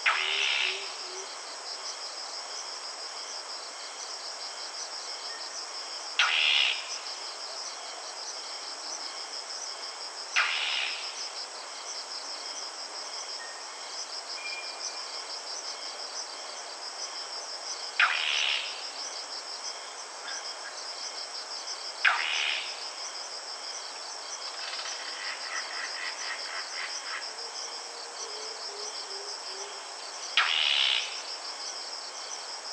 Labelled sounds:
Purple-winged Roller (Coracias temminckii)
- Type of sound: call